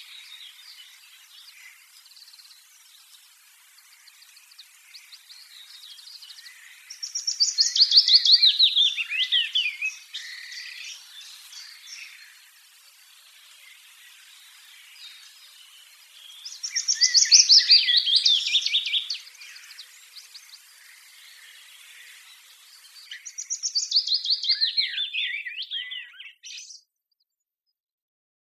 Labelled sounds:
Willow Warbler (Phylloscopus trochilus)
- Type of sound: song